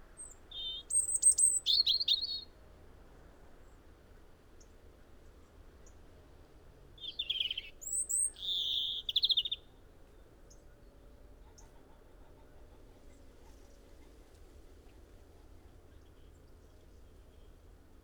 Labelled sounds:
European Robin (Erithacus rubecula)
- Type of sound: song